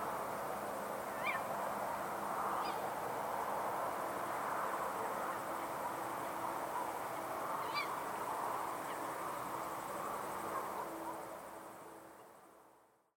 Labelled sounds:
Tawny Owl (Strix aluco)